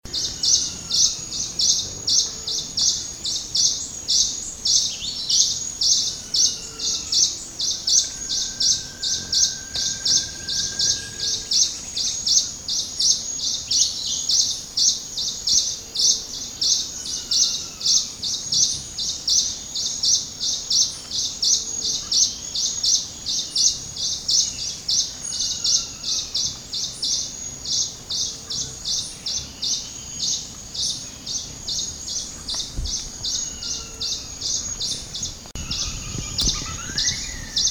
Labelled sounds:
Long-billed Hermit (Phaethornis longirostris)
- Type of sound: song
- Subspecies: baroni
- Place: Manabí: Reserva Lalo Loor, stream, Ecuador
- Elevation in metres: 75
- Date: 2023-10-24 06:17
- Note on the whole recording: Dry forest. Same lek as recorded yesterday